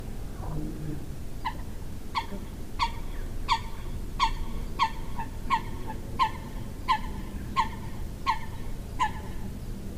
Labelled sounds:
Eurasian Coot (Fulica atra)
- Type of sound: call
- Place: 's-Gravenzande, Westland, Zuid-Holland, Netherlands
- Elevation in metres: 0
- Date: 2021-06-13 08:05